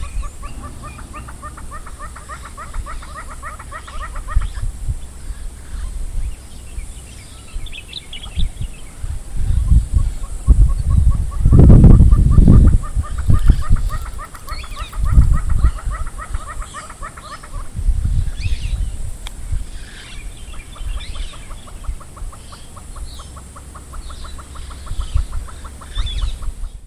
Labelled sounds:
Northern Red-billed Hornbill (Tockus erythrorhynchus)
- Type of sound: call